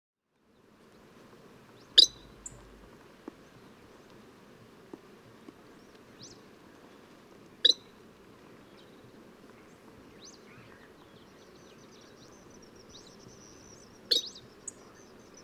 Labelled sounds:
Plumbeous Rail (Pardirallus sanguinolentus)
- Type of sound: call
- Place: Cafayate - Cachi road, Salta, Argentina
- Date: 2013-10-14 14:00